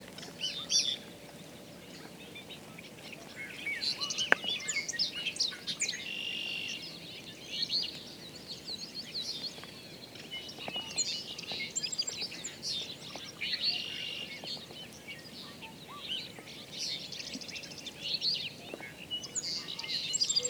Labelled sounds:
Bobolink (Dolichonyx oryzivorus)
- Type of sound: song
- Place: Lodi (near Hector), Seneca County, New York, United States
- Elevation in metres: 340
- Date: 2020-06-01 08:00